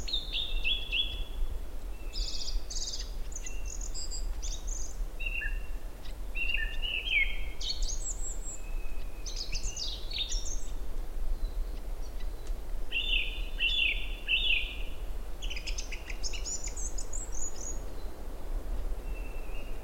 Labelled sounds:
Song Thrush (Turdus philomelos)
- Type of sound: song